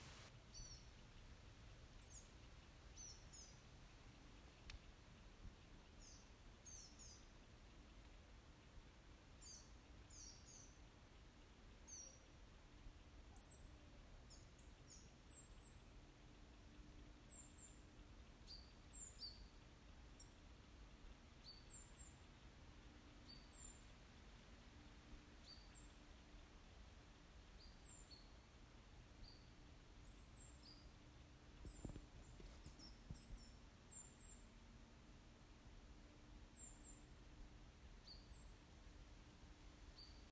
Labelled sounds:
Coal Tit (Periparus ater)
- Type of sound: call
- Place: Uppsala, Uppsala län, Sweden
- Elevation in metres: 40
- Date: 2019-09-13 19:05